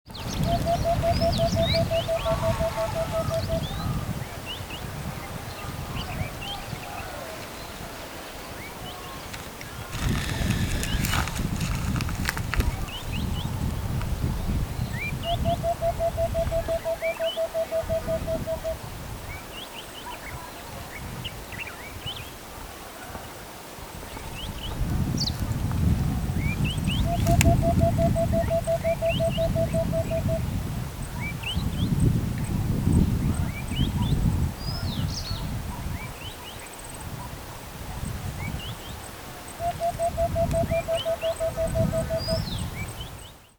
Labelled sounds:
Red-fronted Barbet (Tricholaema diademata)
- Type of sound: song
- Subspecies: massaica
- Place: Lukenya, Kenya
- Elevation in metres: 1800
- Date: 2017-04-03 18:20